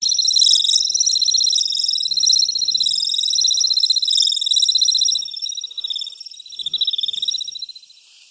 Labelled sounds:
Temminck's Stint (Calidris temminckii)
- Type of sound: call
- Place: Piesjänkä, Utsjoki, Lapland, Finland
- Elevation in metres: 340
- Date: 2009-06-30 07:00